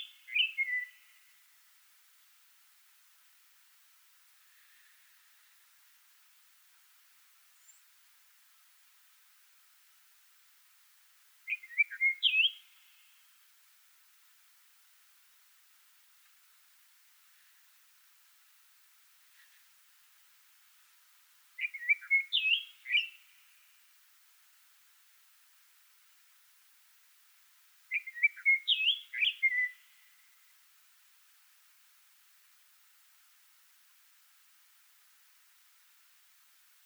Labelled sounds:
Scott's Oriole (Icterus parisorum)
- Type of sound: song